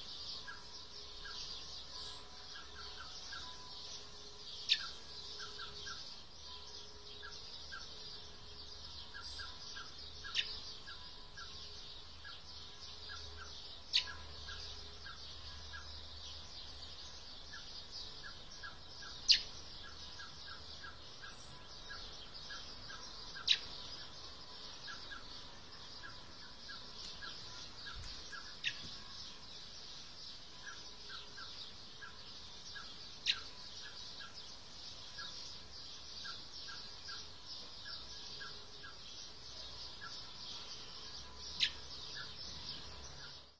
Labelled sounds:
Common Blackbird (Turdus merula)